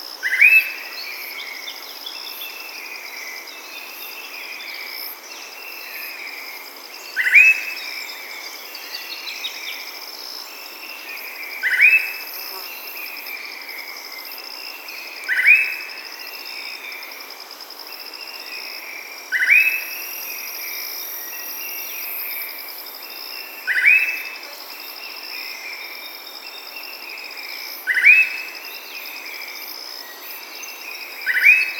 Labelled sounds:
Fülleborn's Boubou (Laniarius fuelleborni)
- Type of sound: song
- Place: Vikongwa camp and general area, Ndundulu, Udzungwa Mts, Tanzania
- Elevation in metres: 1380
- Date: 2018-11-01 09:11